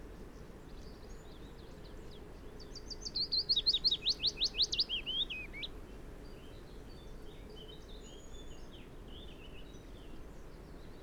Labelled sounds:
Willow Warbler (Phylloscopus trochilus)
- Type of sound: song
- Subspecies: trochilus
- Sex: male
- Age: adult
- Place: Ryedale District (near West Lutton), North Yorkshire, England, United Kingdom
- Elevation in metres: 90
- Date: 2022-05-12 07:35